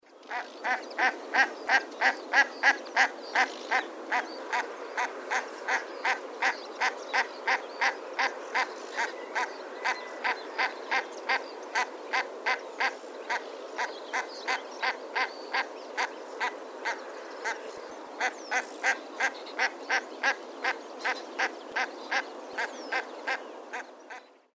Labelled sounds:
Common Shelduck (Tadorna tadorna)
- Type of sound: call
- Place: Buytenpark west, Zoetermeer, ZH, Netherlands
- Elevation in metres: -5
- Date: 2011-07-11 05:55
- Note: Warning female with young. [52.071, 4.449]